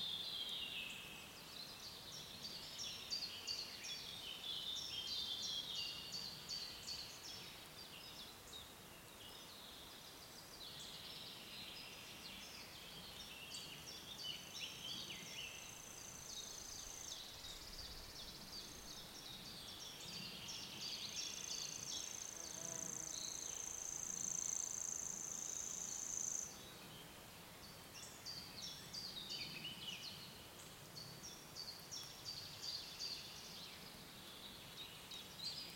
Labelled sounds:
Common Grasshopper Warbler (Locustella naevia)
- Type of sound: song